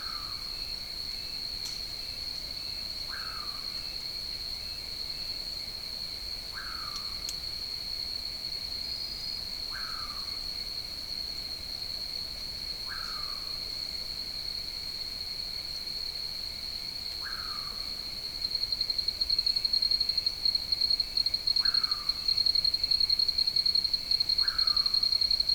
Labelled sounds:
Ocellated Poorwill (Nyctiphrynus ocellatus)
- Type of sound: song